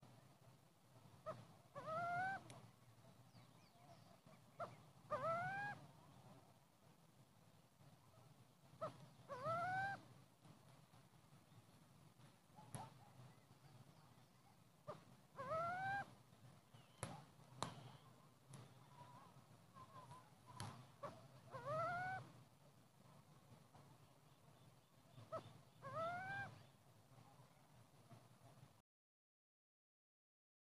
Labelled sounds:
Burrowing Owl (Athene cunicularia)
- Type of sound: Contact call
- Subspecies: cunicularia
- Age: adult
- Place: La Florida (near Santiago), Santiago, Metropolitan Region, Chile
- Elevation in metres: 900
- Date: 2021-09-22 18:00
- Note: Infrequent vocalization. Personally, I usually hear this call in reproductive season. In owls of the world book (pag. 432; König and Weick 2008) is describe with "A clucking chee-gugugugugug seems to have a contact function"